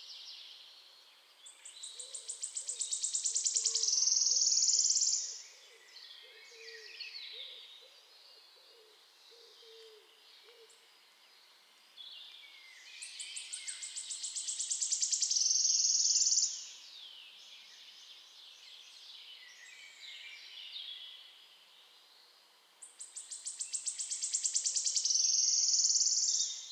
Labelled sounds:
Wood Warbler (Phylloscopus sibilatrix)
- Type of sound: song